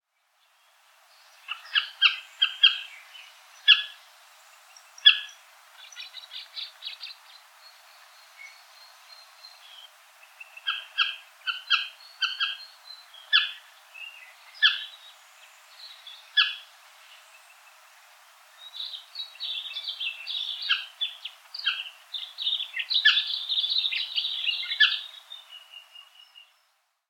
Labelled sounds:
Black Sparrowhawk (Accipiter melanoleucus)
- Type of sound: alarm call
- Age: adult
- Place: City of Matlosana (near Dupperspos), Southern DC, North West, South Africa
- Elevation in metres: 1500
- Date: 2021-10-23 09:00
- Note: Calling from large stand of blue-gum trees